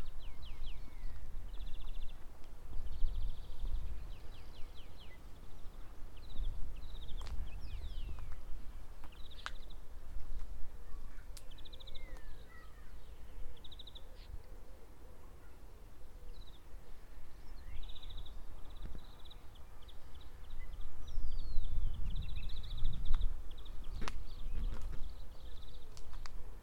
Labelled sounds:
European Greenfinch (Chloris chloris)
- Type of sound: song